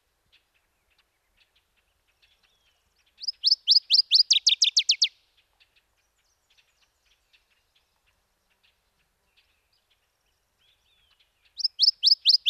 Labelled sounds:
Northern Waterthrush (Parkesia noveboracensis)
- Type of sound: song